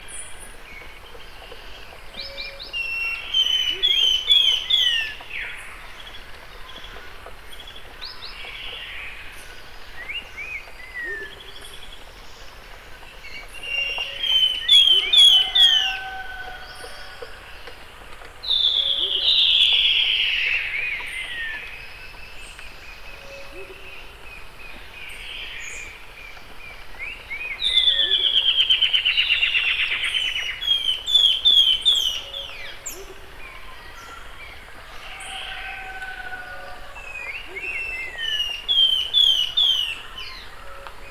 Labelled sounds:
Olivaceous Woodcreeper (Sittasomus griseicapillus)
- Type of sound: song
- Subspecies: amazonus
- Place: Gavilan road, Amazonas, Venezuela
- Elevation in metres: 100
- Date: 1997-03-28 06:30
- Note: ID certainty 100%. (Archiv. tape 58 side A track 5 seq. C)